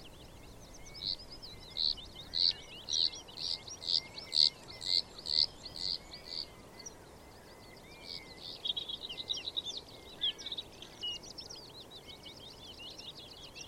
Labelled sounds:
Bluethroat (Luscinia svecica)
- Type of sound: song